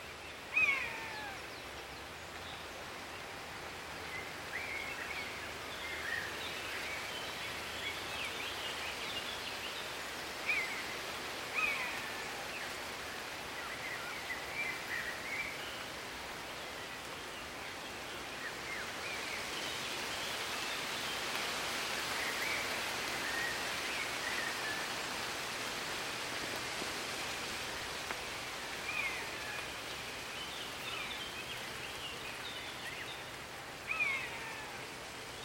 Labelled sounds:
Common Buzzard (Buteo buteo)
- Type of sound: flight call
- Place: Gmina Raciechowice (near Gruszów), myślenicki, małopolskie, Poland
- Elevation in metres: 50
- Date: 2015-06-17 09:00